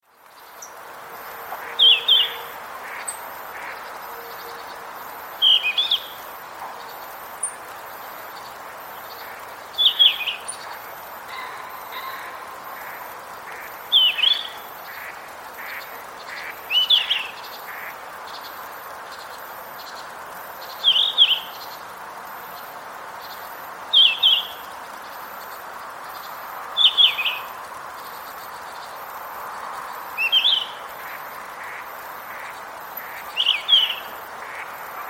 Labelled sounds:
Yellow-rumped Flycatcher (Ficedula zanthopygia)
- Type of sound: song
- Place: West Daejeon, South Korea
- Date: 2012-04-28 07:29
- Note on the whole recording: Bird observed singing from bush in swampy area between wooded hillside and river bank. Background sounds include calls of Siberian Chipmunk